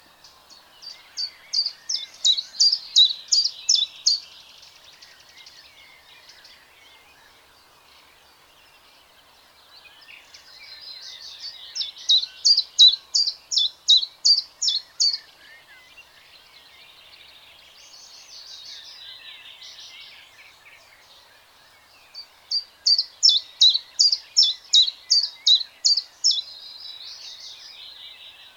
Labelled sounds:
Common Chiffchaff (Phylloscopus collybita)
- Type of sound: song
- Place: La Cerlangue, Seine-Maritime, Normandie, France
- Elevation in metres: 0
- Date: 2019-04-23 07:30
- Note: TascamDR05 and Wildtronics parabole